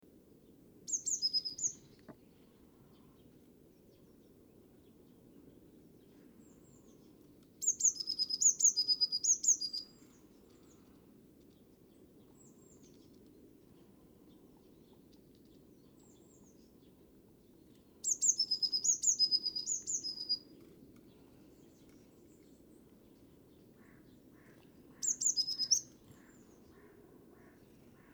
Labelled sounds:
Eurasian Blue Tit (Cyanistes caeruleus)
- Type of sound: song
- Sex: male
- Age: adult
- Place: Helgøya, Ringsaker, Hedmark, Norway
- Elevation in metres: 280
- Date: 2022-03-15 08:52